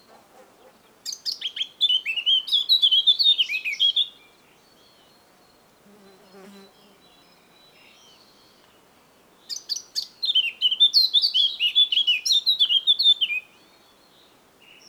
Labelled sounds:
Eurasian Blackcap (Sylvia atricapilla)
- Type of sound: song